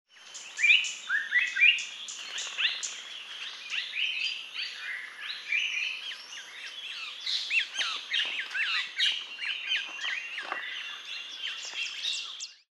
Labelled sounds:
Yellow-browed Bulbul (Acritillas indica)
- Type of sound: call, song
- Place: Deshadan Mountain Resort, Munnar, Idukki County, Kerala, India
- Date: 2017-04-15 16:30